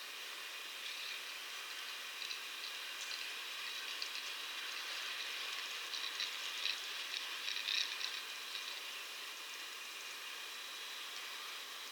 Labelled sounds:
Garganey (Spatula querquedula)
- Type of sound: nocturnal flight call
- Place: Plaça Vila VNG - Catalunya, Spain
- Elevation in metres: 20
- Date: 2022-03-16 05:20
- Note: NocMig in the Catalan Coast. Male groups (kr-kek-kek-kek)